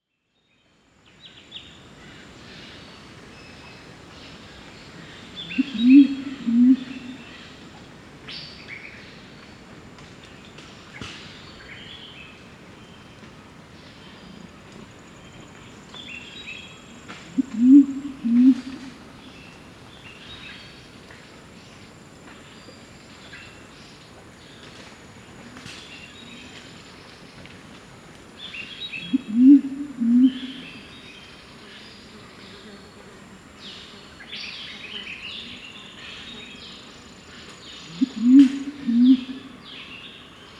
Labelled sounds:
Mountain Imperial Pigeon (Ducula badia)
- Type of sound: song
- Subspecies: griseicapilla
- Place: Thi Nuey Station, Thung Yai Naresuan Wildlife Sanctuary, Thailand
- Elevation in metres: 800
- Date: 2017-12-07 16:00